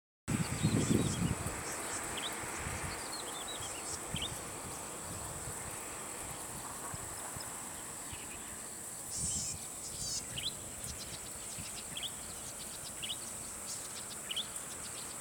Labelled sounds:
Golden-headed Cisticola (Cisticola exilis)
- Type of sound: song
- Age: adult
- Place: Gaoshu Township, Pingtung County, Taiwan
- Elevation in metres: 80
- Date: 2023-03-24 07:30